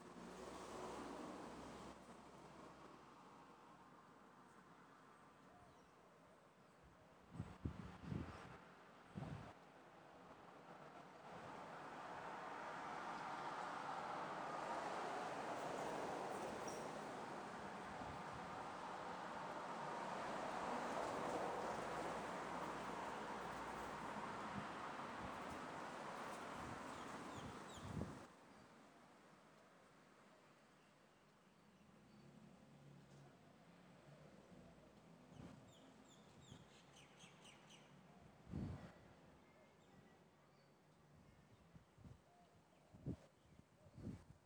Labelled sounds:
Common Myna (Acridotheres tristis)
- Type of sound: song